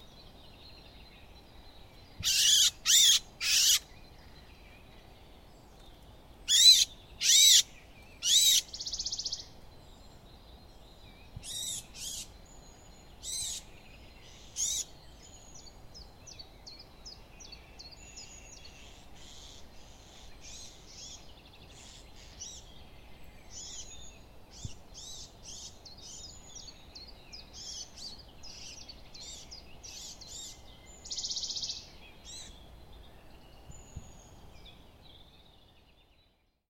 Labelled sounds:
Eurasian Blackcap (Sylvia atricapilla)
- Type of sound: alarm call